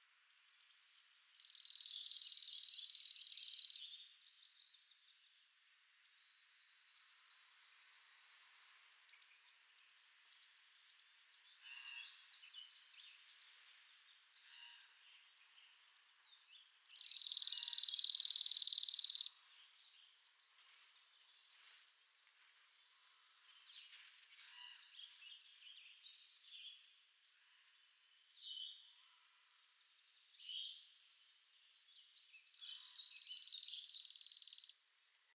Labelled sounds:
Chipping Sparrow (Spizella passerina)
- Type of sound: song